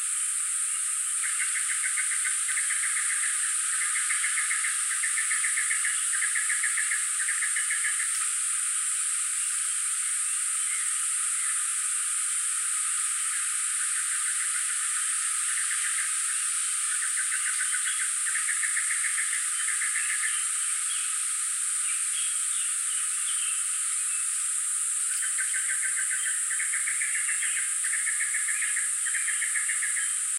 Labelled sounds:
Moustached Tinkerbird (Pogoniulus leucomystax)
- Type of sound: call